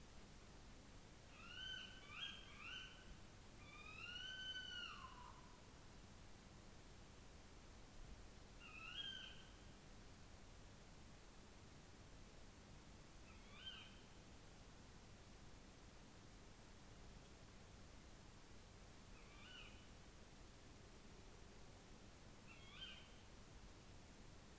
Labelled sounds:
Tawny Owl (Strix aluco)
- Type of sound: nocturnal flight call
- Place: Mortefontaine, Oise, Hauts-de-France, France
- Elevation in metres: 100
- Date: 2020-04-25 04:00